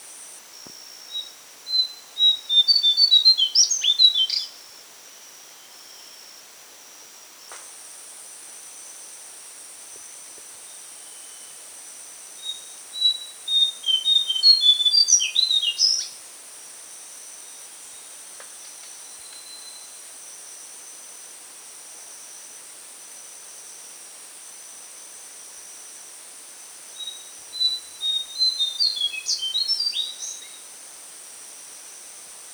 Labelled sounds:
Lesser Shortwing (Brachypteryx leucophris)
- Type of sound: song
- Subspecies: leucophris
- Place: Java, Cibodas NP, between the waterfall and Botanic Gardens, Indonesia
- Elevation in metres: 1400
- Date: 1997-11-18 12:30